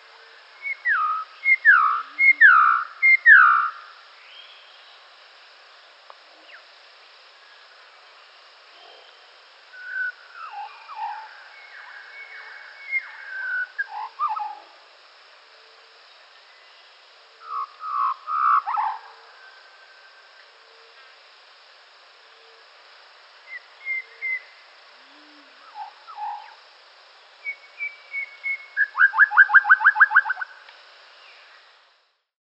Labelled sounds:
Andaman Shama (Copsychus albiventris)